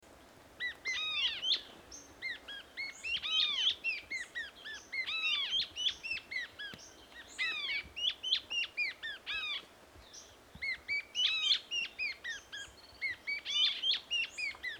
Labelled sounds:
Amazonian Streaked Antwren (Myrmotherula multostriata)
- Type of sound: call, song
- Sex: female, male
- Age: adult
- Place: Pimenteiras do Oeste, Rondônia, Brazil
- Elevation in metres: 170
- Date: 2020-11-08 16:00